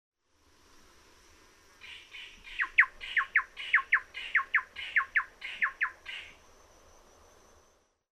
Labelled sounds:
Papyrus Gonolek (Laniarius mufumbiri)
- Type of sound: song
- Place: Kiko Swamp, Western region, Uganda
- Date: 2022-06-22 11:30